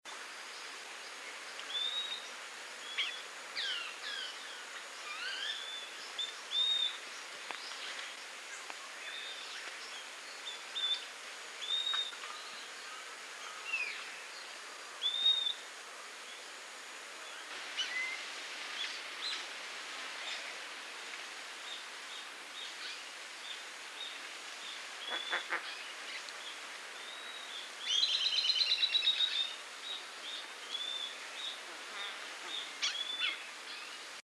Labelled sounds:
Southern Beardless Tyrannulet (Camptostoma obsoletum)
- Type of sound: call, song
- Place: Rio Pixaim, Poconé, Mato Grosso, Brazil
- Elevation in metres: 120
- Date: 2004-07-10 10:46
- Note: DCB 477-13Ac